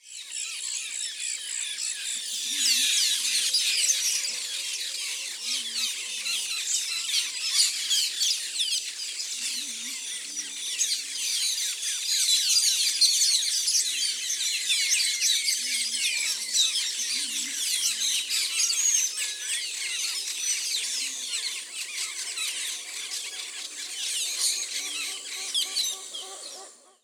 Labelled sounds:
Metallic Starling (Aplonis metallica)
- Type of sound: call
- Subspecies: metallica
- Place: near Malagufuk, Klasow Valley, Sorong, Papua Barat, Indonesia
- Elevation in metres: 100
- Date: 2019-08-18 16:00